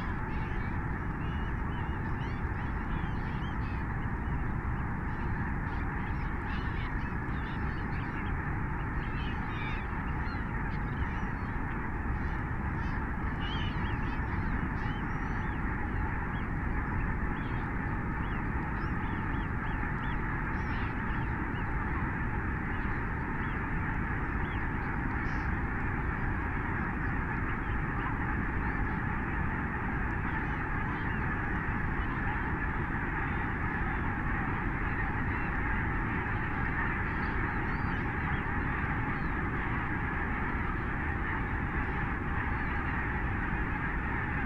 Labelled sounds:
Pink-footed Goose (Anser brachyrhynchus)